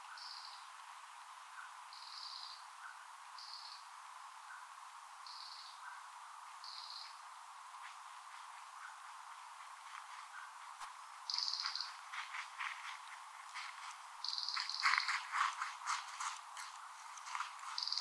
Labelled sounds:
Red-breasted Flycatcher (Ficedula parva)
- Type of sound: call
- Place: Stadtwald Augsburg, WEST OF LANGES GERÄUMT, Germany
- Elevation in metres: 500
- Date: 2015-08-03 20:00